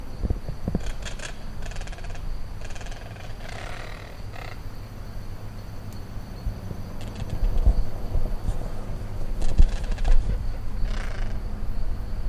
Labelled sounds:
Crested Caracara (Caracara plancus)
- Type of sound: call
- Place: Buenaventura Reserve, El Oro, Ecuador
- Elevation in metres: 1200
- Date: 2012-08-05 11:06
- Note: a male tries a copula. 3 individuals